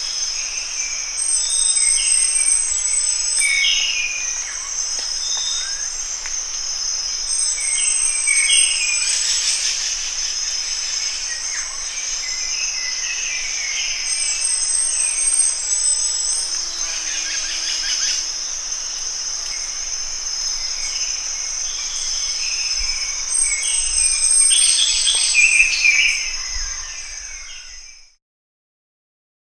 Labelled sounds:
Sierra Madre Ground Warbler (Robsonius thompsoni)
- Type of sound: song